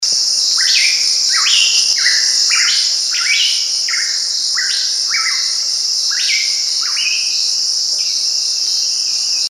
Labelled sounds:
Raja Ampat Pitohui (Pitohui cerviniventris)
- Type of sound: song
- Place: Saporkren, Waigeo Selatan, Kabupaten Raja Ampat, Papua Barat, Indonesia
- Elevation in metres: 200
- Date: 2016-09-28 08:30